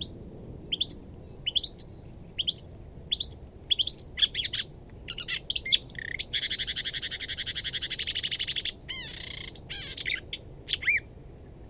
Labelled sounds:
Marsh Warbler (Acrocephalus palustris)
- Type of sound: song